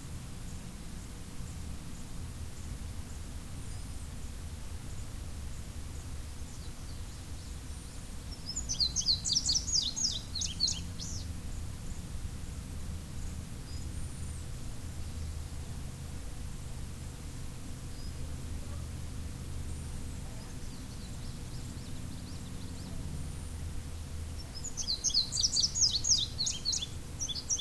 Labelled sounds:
Indigo Bunting (Passerina cyanea)
- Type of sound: song